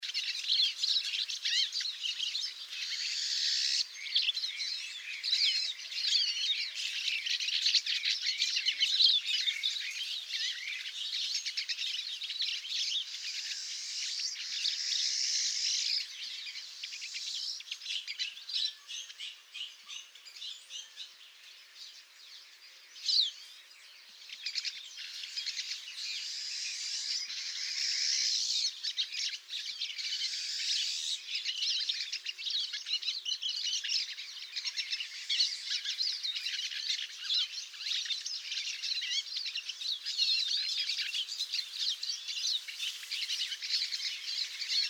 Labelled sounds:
Pine Siskin (Spinus pinus)
- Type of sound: call, song
- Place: Portal, Arizona, United States
- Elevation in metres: 1400
- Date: 2015-05-06 05:49
- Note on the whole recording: songs and calls from flock of about ten wintering/migrating birds in the crown of an elm tree; most took off near the end, a few still calling